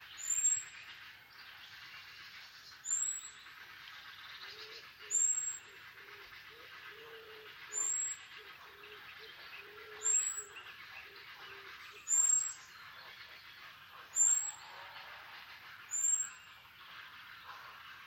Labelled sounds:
Common Blackbird (Turdus merula)
- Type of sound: alarm call
- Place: Stockholm, Stockholm Municipality, Stockholms län, Sweden
- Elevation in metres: 30
- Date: 2022-05-26 08:00